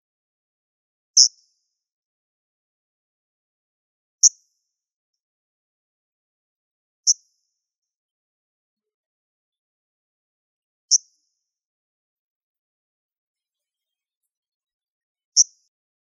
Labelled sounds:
Arctic Warbler (Phylloscopus borealis)
- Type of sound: call
- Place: Neiden, Sør-Varanger, Troms og Finnmark, Norway
- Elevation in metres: 20
- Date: 2019-07-18 17:48